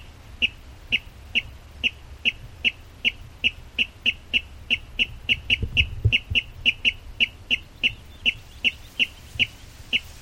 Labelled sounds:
Water Rail (Rallus aquaticus)
- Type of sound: song